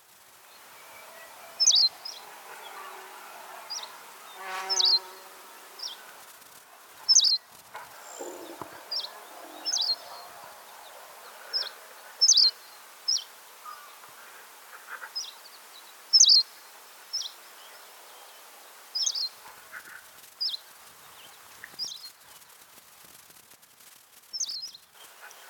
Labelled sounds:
Berthelot's Pipit (Anthus berthelotii)